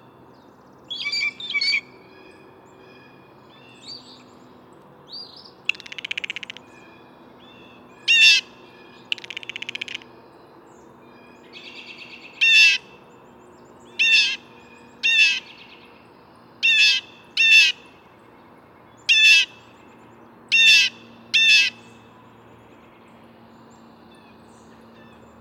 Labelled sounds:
Blue Jay (Cyanocitta cristata)
- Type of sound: call